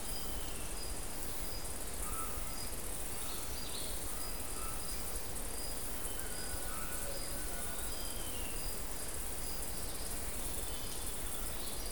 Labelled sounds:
Three-wattled Bellbird (Procnias tricarunculatus)
- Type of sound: song